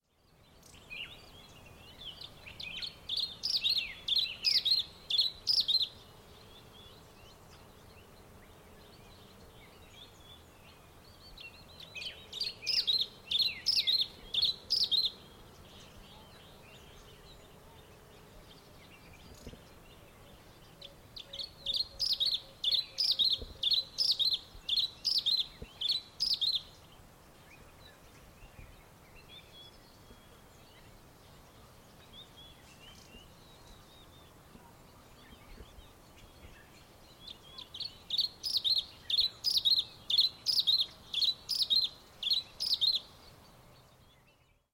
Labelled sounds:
Long-billed Crombec (Sylvietta rufescens)
- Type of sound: song
- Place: Hoedspruit, Mopani, Limpopo, South Africa
- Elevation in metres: 600
- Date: 2017-04-05 07:30
- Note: Singing from treetop along roadside